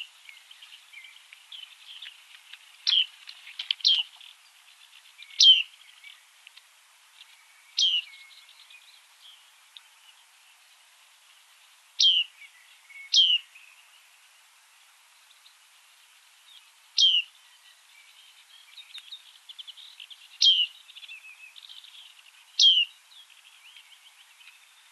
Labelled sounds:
Bearded Reedling (Panurus biarmicus)
- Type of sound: call